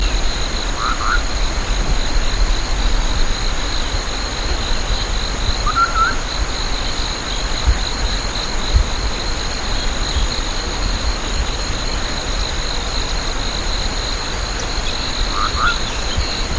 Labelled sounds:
Streak-breasted Scimitar Babbler (Pomatorhinus ruficollis)
- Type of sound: call
- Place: Guangdong province, Nan Kun Shan, China
- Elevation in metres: 550
- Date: 2011-07-02